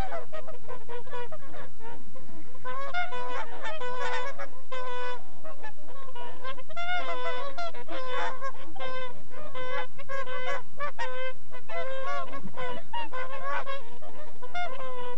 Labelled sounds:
Whooper Swan (Cygnus cygnus)
- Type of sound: nocturnal flight call